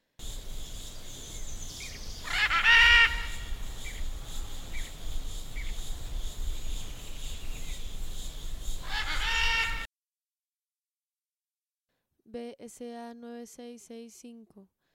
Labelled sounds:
Military Macaw (Ara militaris)
- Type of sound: song
- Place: Colombia Ecoparque Los Besotes, Valledupar, Cesar, Colombia
- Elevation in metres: 500
- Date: 2002-07-11